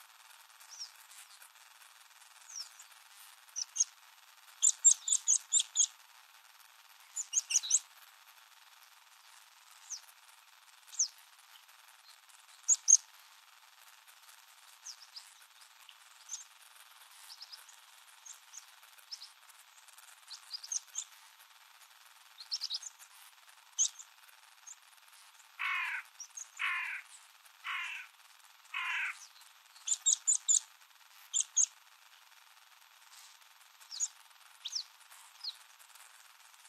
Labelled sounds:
White Wagtail (Motacilla alba)